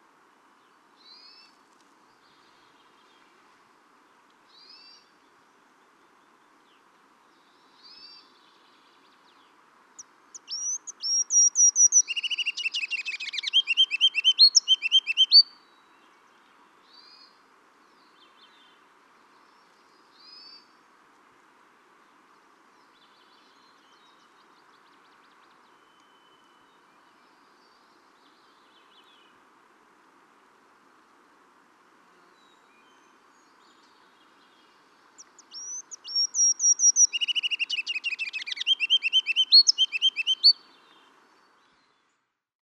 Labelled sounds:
Ruby-crowned Kinglet (Corthylio calendula)
- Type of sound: song